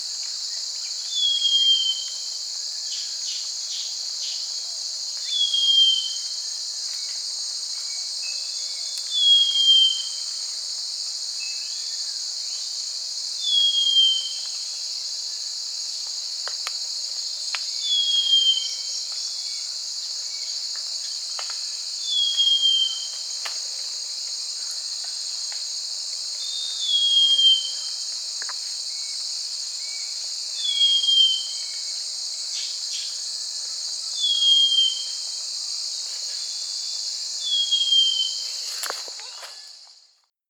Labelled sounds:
Tawny-crowned Greenlet (Tunchiornis ochraceiceps)
- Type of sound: song
- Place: Reserva Natural Palmarí, Rio Javarí, AM, Brazil
- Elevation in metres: 80
- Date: 2018-10-14 08:30